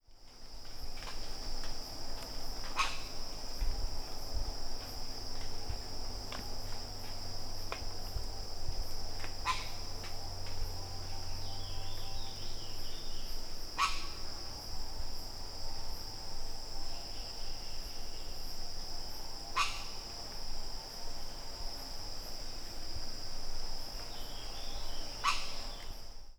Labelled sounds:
Halmahera Paradise-crow (Lycocorax pyrrhopterus)
- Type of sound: call
- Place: KM12 trail - Sidangoli Road, Halmahera, Indonesia
- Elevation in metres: 380
- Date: 2014-11-17 09:30